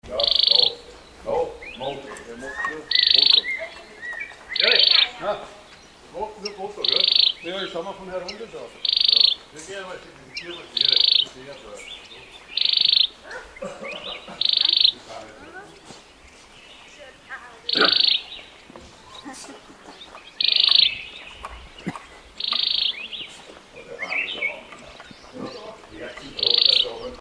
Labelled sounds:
Dark-necked Tailorbird (Orthotomus atrogularis)
- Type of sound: call
- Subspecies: nitidus
- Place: Hellfire Pass, Kanchanaburi, Thailand
- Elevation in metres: 200
- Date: 2012-01-27